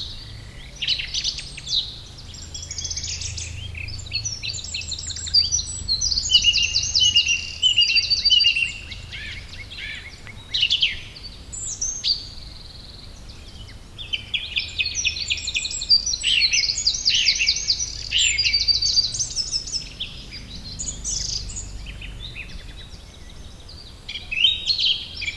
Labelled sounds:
Song Thrush (Turdus philomelos)
- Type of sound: song